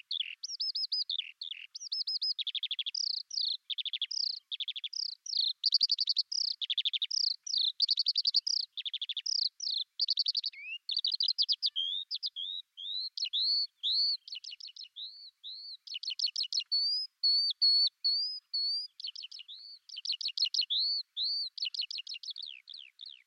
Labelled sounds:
Eurasian Skylark (Alauda arvensis)
- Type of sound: song